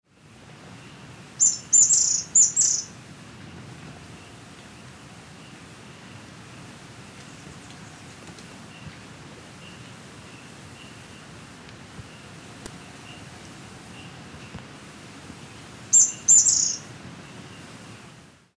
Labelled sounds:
Black-capped Tyrannulet (Phyllomyias nigrocapillus)
- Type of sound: call
- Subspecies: nigrocapillus
- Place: Azuay: Cañayacu 7 km NNE Chaucha, Ecuador
- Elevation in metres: 3100
- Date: 1995-02-10 06:45